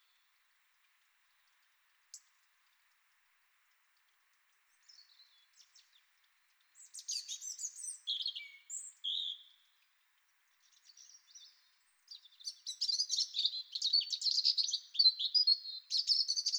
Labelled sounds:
European Robin (Erithacus rubecula)
- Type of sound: song